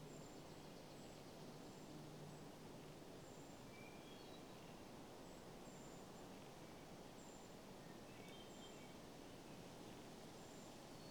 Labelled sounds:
Ovenbird (Seiurus aurocapilla)
- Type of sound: song